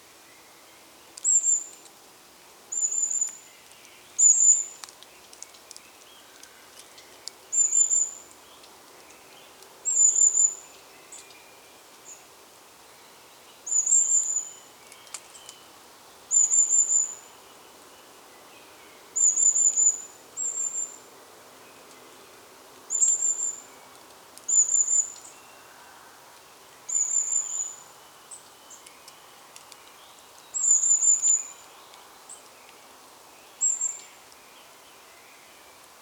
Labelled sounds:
Long-tailed Tit (Aegithalos caudatus)
- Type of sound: alarm call
- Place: Pouillenay, Côte-d'Or, Bourgogne-Franche-Comté, France
- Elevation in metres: 440
- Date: 2023-02-19 17:42